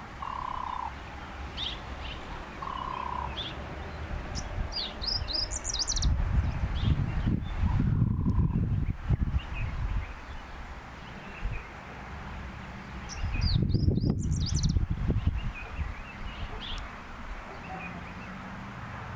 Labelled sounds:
White-bellied Sunbird (Cinnyris talatala)
- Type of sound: song